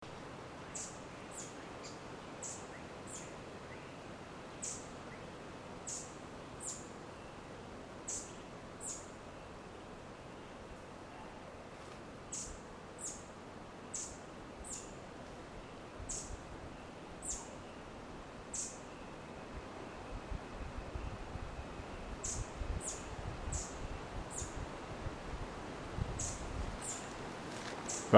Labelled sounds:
Violet Sabrewing (Campylopterus hemileucurus)
- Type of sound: song
- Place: Reserva El Jaguar, Jinotega, Nicaragua
- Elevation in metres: 1300
- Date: 2017-03-06 17:40
- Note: Recording unmodified. Lower cloud forest